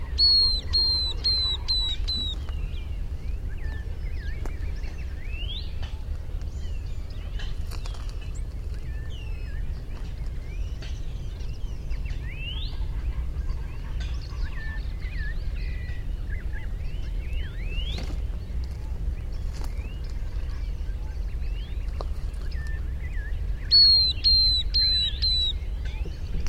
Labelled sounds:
Northern Beardless Tyrannulet (Camptostoma imberbe)
- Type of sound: song
- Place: rancho la felicidad cuauthemoc Colima, Colima, Mexico
- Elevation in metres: 600
- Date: 2016-05-18 10:00